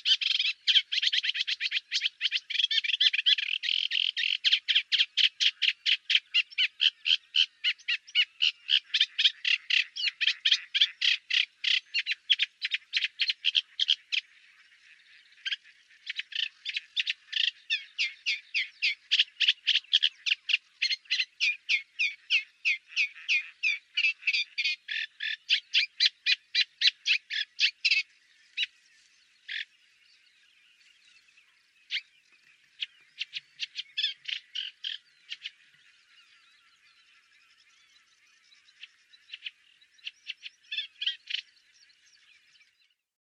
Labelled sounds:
Eurasian Reed Warbler (Acrocephalus scirpaceus)